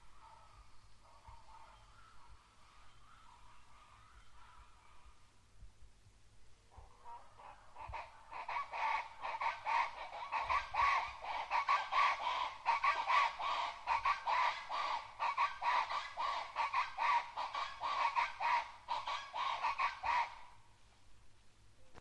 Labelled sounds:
Rufous-headed Chachalaca (Ortalis erythroptera)
- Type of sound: song